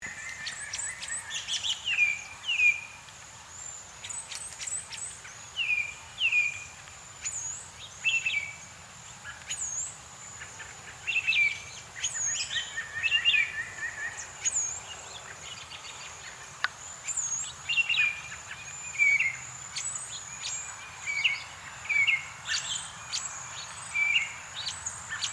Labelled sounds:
Tufted Titmouse (Baeolophus bicolor)
- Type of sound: call, song
- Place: Tama (near Burlington), Des Moines, Iowa, United States
- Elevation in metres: 220
- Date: 2020-02-07 09:00